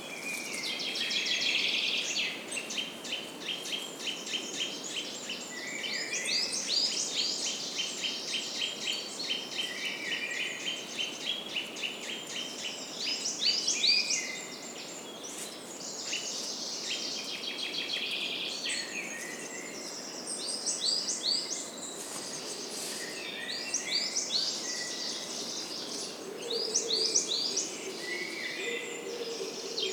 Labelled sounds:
Common Wood Pigeon (Columba palumbus)
- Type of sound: song